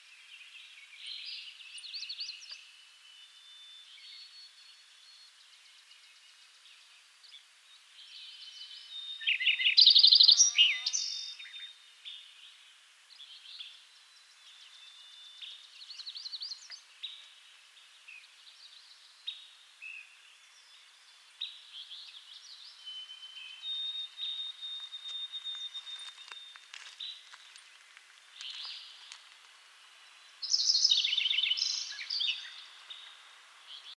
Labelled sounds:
Lincoln's Sparrow (Melospiza lincolnii)
- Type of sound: song